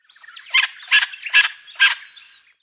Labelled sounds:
Red Wattlebird (Anthochaera carunculata)
- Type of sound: call
- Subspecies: carunculata
- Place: Dunn's Swamp, near Rylstone, NSW, Australia
- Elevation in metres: 650
- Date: 2014-11-04 08:30